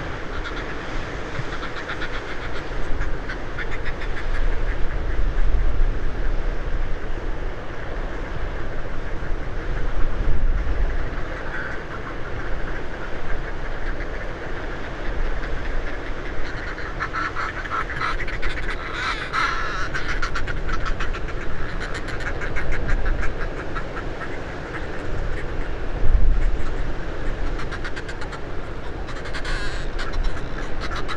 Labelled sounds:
Northern Fulmar (Fulmarus glacialis)
- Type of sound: call